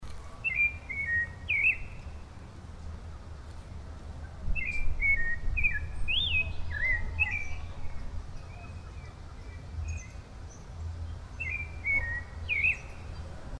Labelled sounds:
Clay-colored Thrush (Turdus grayi)
- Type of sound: song
- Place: Heredia, Heredia, Heredia Province, Costa Rica
- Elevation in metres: 1100
- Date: 2014-03-21 13:30